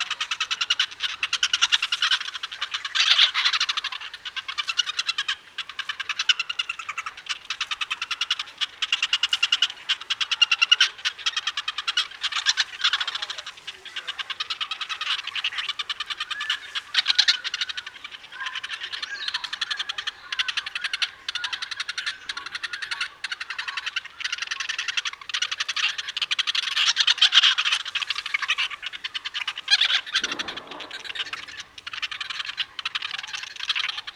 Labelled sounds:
Marabou Stork (Leptoptilos crumenifer)
- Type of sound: call